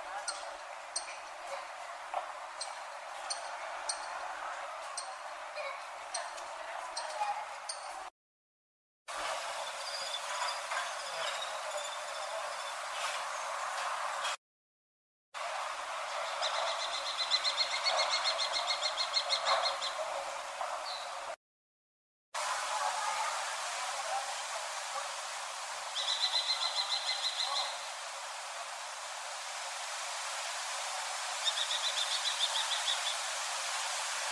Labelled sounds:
Common Kestrel (Falco tinnunculus)